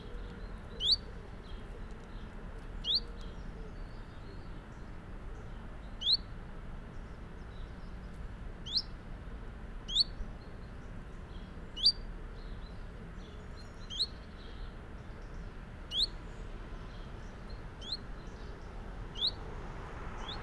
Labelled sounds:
Willow Warbler (Phylloscopus trochilus)
- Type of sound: call
- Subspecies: trochilus
- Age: adult
- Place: Ryedale District, (near Helperthorpe), North Yorkshire, England, United Kingdom
- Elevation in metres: 80
- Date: 2020-09-02 08:04